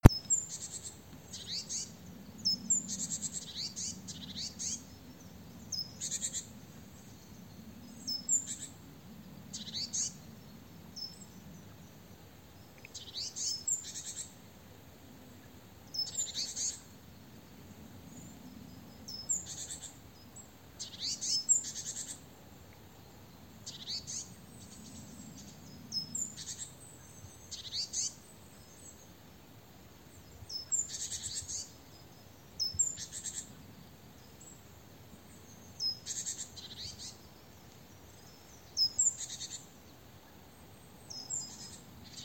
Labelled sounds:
Great Tit (Parus major)
- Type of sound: alarm call, call
- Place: Soto del Real - Reserva de la biosfera Cuencas altas de los ríos Manzanares, Lozoya y Guadarrama, Spain
- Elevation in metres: 1000
- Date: 2020-02-10 13:28